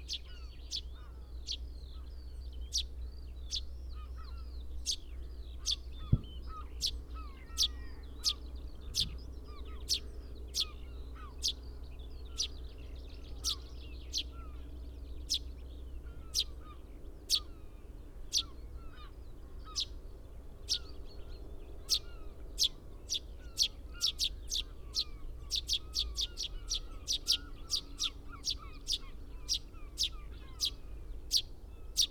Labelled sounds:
Eurasian Tree Sparrow (Passer montanus)
- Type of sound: call